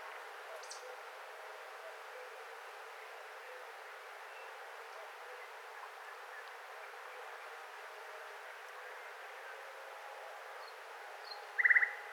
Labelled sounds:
Thrush Nightingale (Luscinia luscinia)
- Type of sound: song